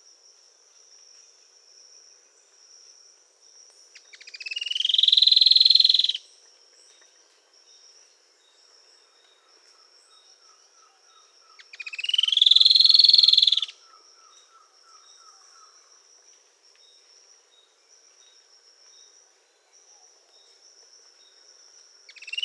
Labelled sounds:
Rufous-tailed Xenops (Microxenops milleri)
- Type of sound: song